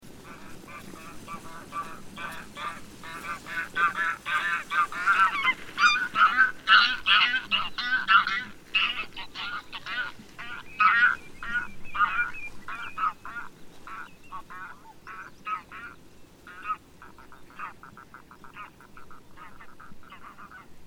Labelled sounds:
Greylag Goose (Anser anser)
- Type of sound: flight call
- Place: Trzebicz, Lubuskie Voivodeship, Poland
- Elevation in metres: 20
- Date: 2014-04-06 15:00